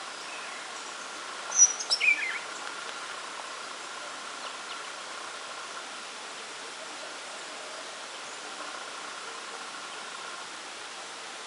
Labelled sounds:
Buff-throated Saltator (Saltator maximus)
- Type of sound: song